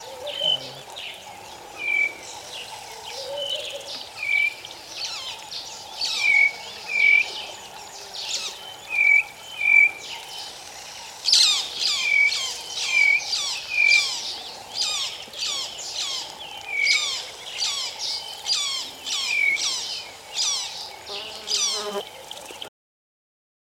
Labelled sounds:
Barred Wren-Warbler (Calamonastes fasciolatus)
- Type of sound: call
- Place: Zaagkuildrift road to Kgomo-Kgomo, Gauteng, South Africa
- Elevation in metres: 1000
- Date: 2021-02-25 13:30